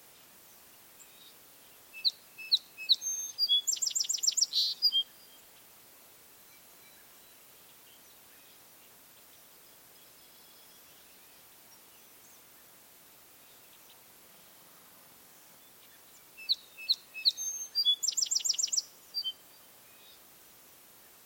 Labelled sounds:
Song Sparrow (Melospiza melodia)
- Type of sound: song
- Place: 3 km south of Fishing Lake, SK, Canada
- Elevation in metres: 550
- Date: 2014-08-03 06:00
- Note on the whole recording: Modifications: HPF500 Likely same individual as XC215344